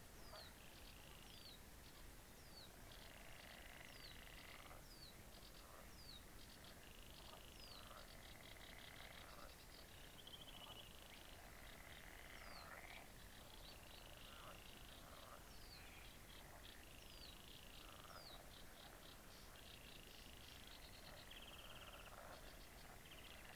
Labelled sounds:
Baillon's Crake (Zapornia pusilla)
- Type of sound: song